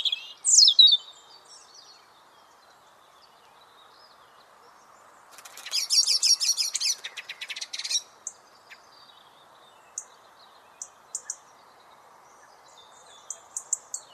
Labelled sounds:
European Robin (Erithacus rubecula)